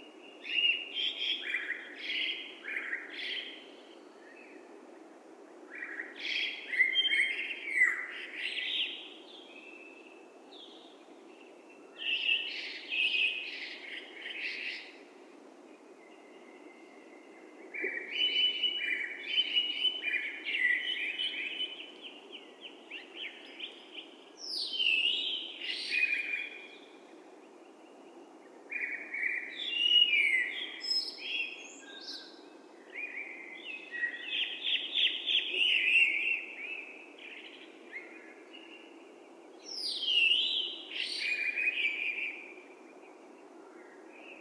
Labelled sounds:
Chinese Blackbird (Turdus mandarinus)
- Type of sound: dawn song